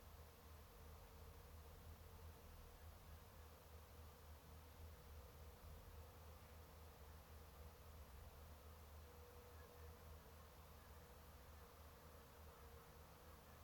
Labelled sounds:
Common Scoter (Melanitta nigra)
- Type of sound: nocturnal flight call
- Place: Great Britain (near Ashton-in-Makerfield), Greater Manchester, England, United Kingdom
- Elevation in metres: 50
- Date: 2021-03-19 00:14